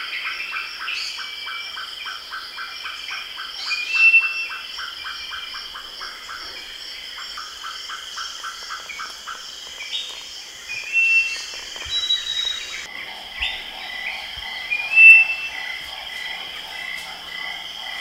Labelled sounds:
Blackcap Illadopsis (Illadopsis cleaveri)
- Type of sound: song